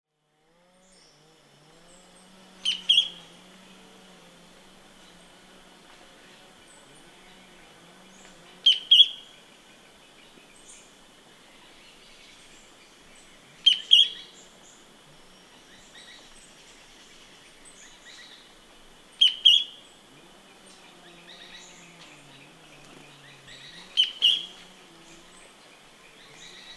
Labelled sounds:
Ferruginous Antbird (Drymophila ferruginea)
- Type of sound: canto
- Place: Pindobas IV, Conceicao do Castelo-ES, Espírito Santo, Brazil
- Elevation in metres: 1060
- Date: 2017-07-14 08:25